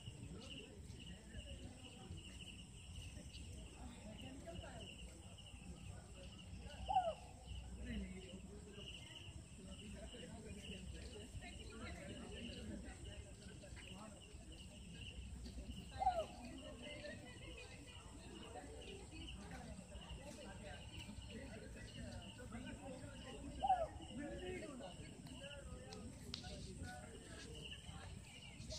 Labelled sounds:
Collared Scops Owl (Otus lettia)
- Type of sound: call